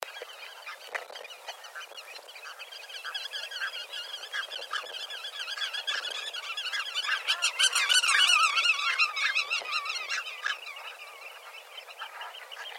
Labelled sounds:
Red-breasted Goose (Branta ruficollis)
- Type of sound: call
- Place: Buren, Ameland, Friesland, Netherlands
- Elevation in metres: 0
- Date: 2018-05-20 20:00
- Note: IN a flock of Barnacle Goose, close to breeding spot of Black-tailed Godwit